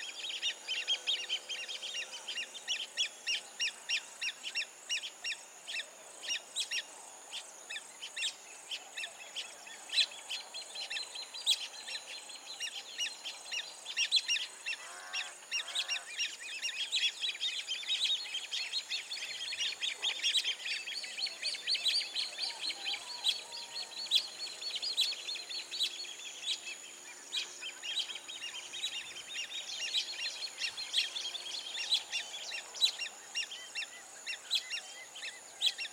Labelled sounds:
African Pied Hornbill (Lophoceros fasciatus)
- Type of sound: song